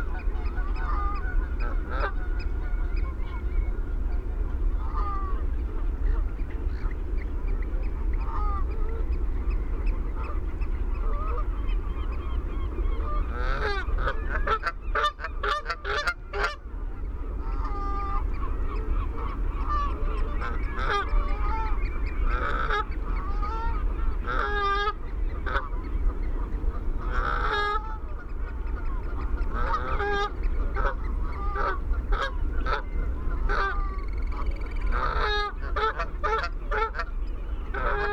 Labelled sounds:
Canada Goose (Branta canadensis)
- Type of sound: call